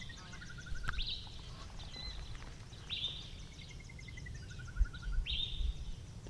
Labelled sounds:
Olive Bushshrike (Chlorophoneus olivaceus)
- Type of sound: call
- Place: Bathurst, Eastern Cape, South Africa
- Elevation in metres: 260
- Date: 2014-08-05 08:30